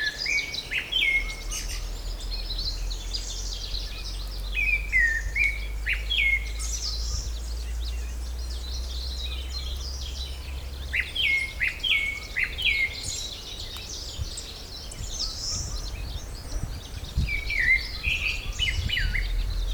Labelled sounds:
Grey-backed Thrush (Turdus hortulorum)
- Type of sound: song